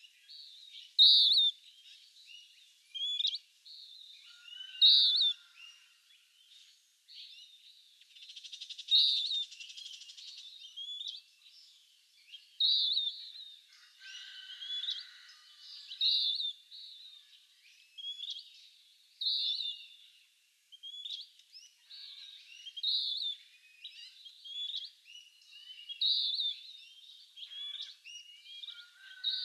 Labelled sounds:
Western Wood Pewee (Contopus sordidulus)